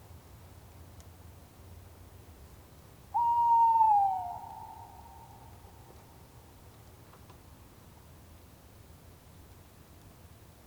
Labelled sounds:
Tawny Owl (Strix aluco)